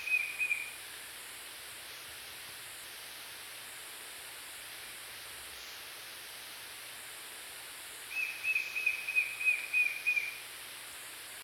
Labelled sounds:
White-shouldered Fire-eye (Pyriglena leucoptera)
- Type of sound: song